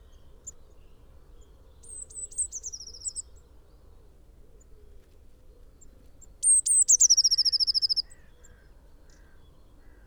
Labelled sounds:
Eurasian Blue Tit (Cyanistes caeruleus)